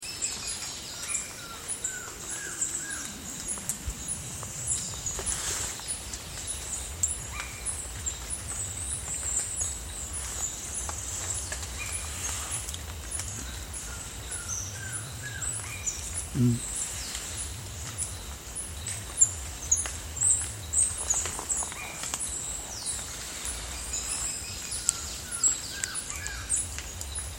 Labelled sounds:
Masked Trogon (Trogon personatus)
- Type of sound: song
- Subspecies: heliothrix
- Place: ECOAN Lodge, Abra Patricia, Peru
- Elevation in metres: 2300
- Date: 2017-07-30 08:30